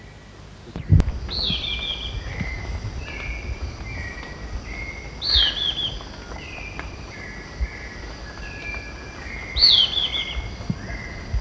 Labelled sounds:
Euler's Flycatcher (Lathrotriccus euleri)
- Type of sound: song
- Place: Cocha Cashu Biological Station, Manu National Park, Peru
- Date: 2001-08-24
- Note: three songs. Habitat: Evergreen lowland forest, Flood plain forest. Ref: CC439